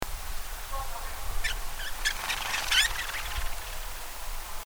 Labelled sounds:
Raimondi's Yellow Finch (Sicalis raimondii)
- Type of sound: call
- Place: Huarochirí, Departamento de Lima, Peru
- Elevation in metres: 1500
- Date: 2016-08-12 16:15